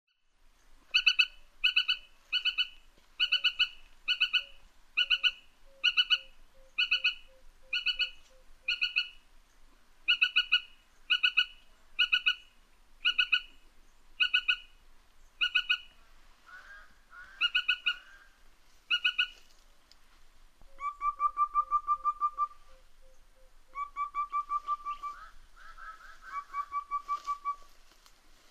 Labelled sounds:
White-spotted Flufftail (Sarothrura pulchra)
- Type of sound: call
- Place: Ebekawopa (Abrafo)--"stingless bee center" forest patch, Ghana
- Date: 2022-03-23 10:00